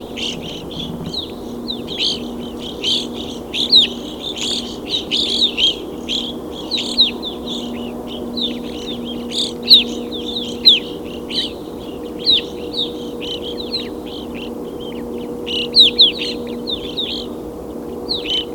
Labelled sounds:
Evening Grosbeak (Hesperiphona vespertina)
- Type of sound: call, flight call
- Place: Morgan Road, near Hixon, Cariboo, British Columbia, Canada
- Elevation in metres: 700
- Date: 2019-03-30 08:58
- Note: Flock of about 35 evening grosbeaks recorded in an area where the birds were eating grit along a road. Equipment: Sony PCM-M10, Sennheiser ME62, and a Telinga 22 inch parabola hand-held